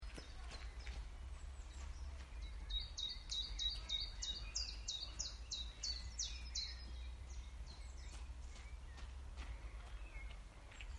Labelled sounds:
Common Chiffchaff (Phylloscopus collybita)
- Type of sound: song
- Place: Välen nature reserv, Gothenburg Municipality, Västra Götalands län, Sweden
- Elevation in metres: 0
- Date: 2020-05-01 16:30